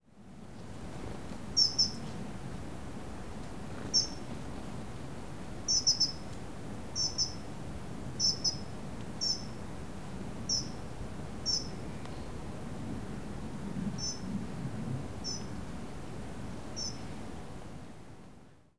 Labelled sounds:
Dunnock (Prunella modularis)
- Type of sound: call, wing sound
- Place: Bludesch (near Schnifis), Feldkirch District, Vorarlberg, Austria
- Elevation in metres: 650
- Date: 2021-11-28 09:15
- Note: ZOOM H4n Pro + NTG1 + windshield + headphones (1st time in the field) recording unmodified, bird close (~10m)